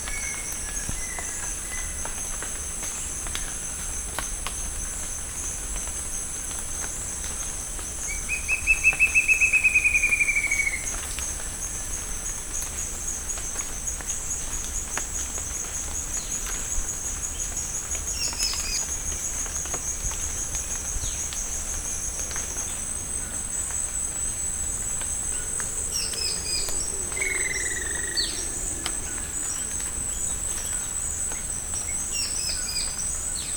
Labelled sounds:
Spot-crowned Antvireo (Dysithamnus puncticeps)
- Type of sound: song